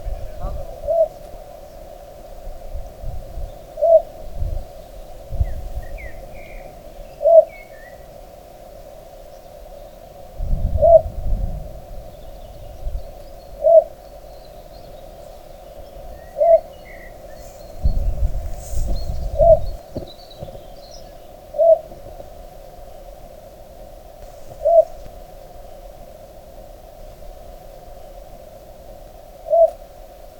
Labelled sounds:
Little Bittern (Ixobrychus minutus)
- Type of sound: song
- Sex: male
- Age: adult
- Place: Skagen, Frederikshavn Municipality, North Denmark Region, Denmark
- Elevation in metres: 0
- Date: 2020-06-10 12:01